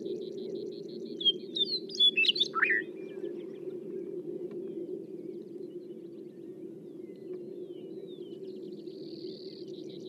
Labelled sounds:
Vesper Sparrow (Pooecetes gramineus)
- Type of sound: song